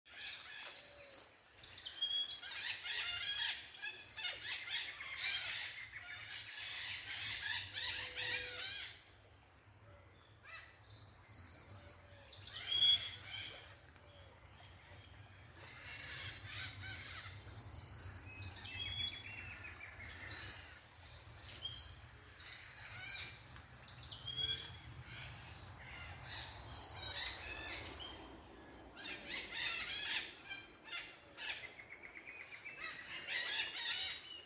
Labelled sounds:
White-striped Warbler (Myiothlypis leucophrys)
- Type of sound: song
- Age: adult
- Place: Parque Estadual de Terra Ronca, Brazil
- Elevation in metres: 650
- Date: 2023-09-03 07:30